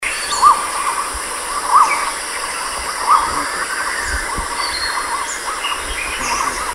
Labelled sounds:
Golden-throated Barbet (Psilopogon franklinii)
- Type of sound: song
- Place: Kaeng Krachan National Park, KM 26-29, Phetchaburi, Thailand
- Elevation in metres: 900
- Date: 2012-01-25 14:00